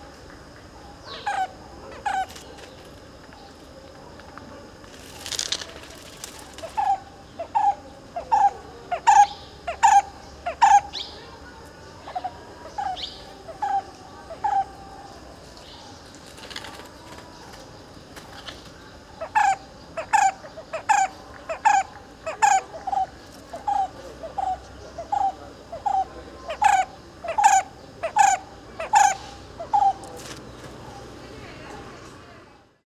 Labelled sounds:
Brown-headed Barbet (Psilopogon zeylanicus)
- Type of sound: song